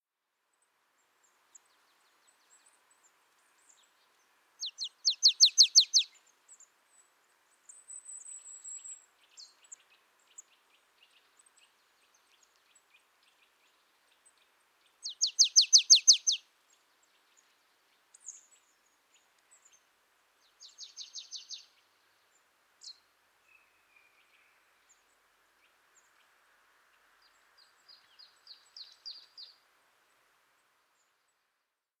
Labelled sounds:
Marsh Tit (Poecile palustris)
- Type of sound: song
- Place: Tartu, Tartu City, Tartu maakond, Estonia
- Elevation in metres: 60
- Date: 2020-11-15 10:00
- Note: Autumn song, 3 phrases. HPF, NR